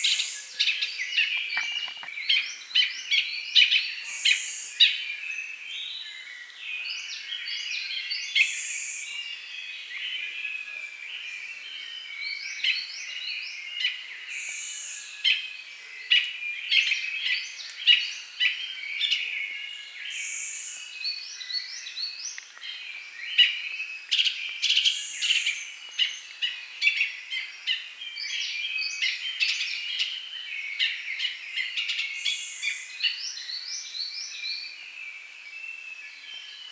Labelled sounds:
Yellow-streaked Greenbul (Phyllastrephus flavostriatus)
- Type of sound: call